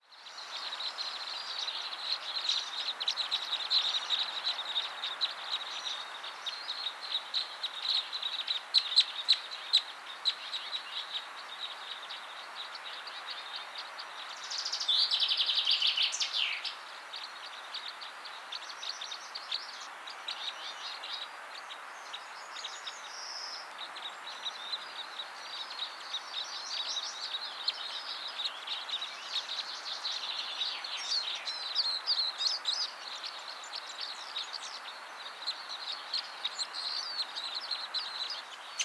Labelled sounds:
Red Crossbill (Loxia curvirostra)
- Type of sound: flight call
- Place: Kõrgessaare Parish, Hiiumaa, Estonia
- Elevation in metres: 20
- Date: 2021-05-11 07:00
- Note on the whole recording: Migrating flocks. HPF. By J. Rochefort: N6 at 3", 3"65, 17"75, 19"4, 25"7, 27"7 etc. I think 2 birds minimum